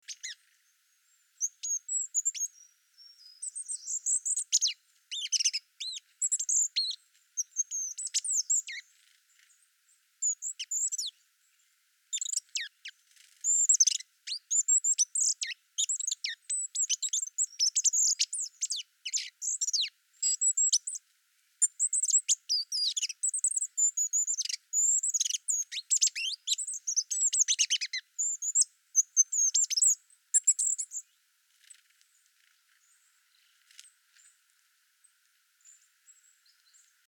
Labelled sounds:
Goldcrest (Regulus regulus)
- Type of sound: subsong
- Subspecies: regulus
- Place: Forêt de Fontainebleau (near Fontainebleau), Seine-et-Marne, Île-de-France, France
- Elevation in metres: 140
- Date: 2016-02-25 11:00
- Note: There are mimicries in this subsong or faint "free" song. And small parts of classical song